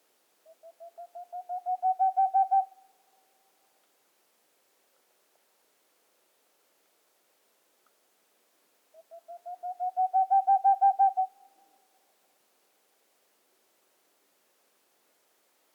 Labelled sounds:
Boreal Owl (Aegolius funereus)
- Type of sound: song